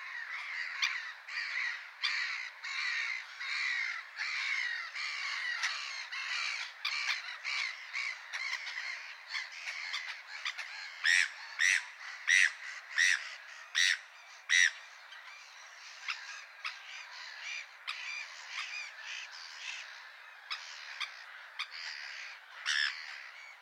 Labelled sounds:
Bonaparte's Gull (Chroicocephalus philadelphia)